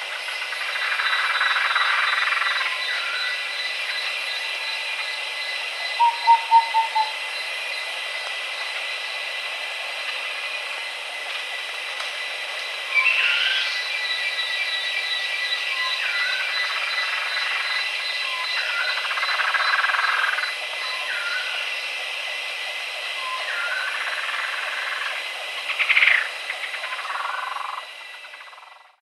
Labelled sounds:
Chestnut-winged Babbler (Cyanoderma erythropterum)